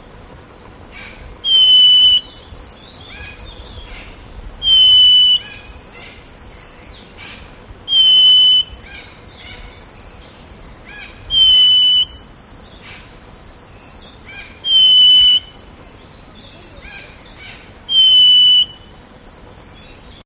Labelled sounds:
Eyebrowed Wren-Babbler (Napothera epilepidota)